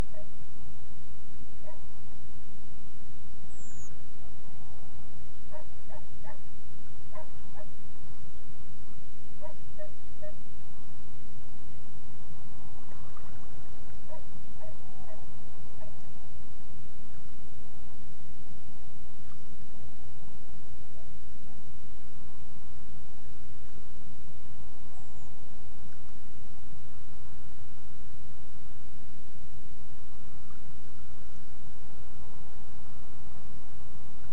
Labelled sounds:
Redwing (Turdus iliacus)
- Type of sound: nocturnal flight call
- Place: Tacumshane, Wexford, County Wexford, Ireland
- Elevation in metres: 0
- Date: 2022-03-26 00:00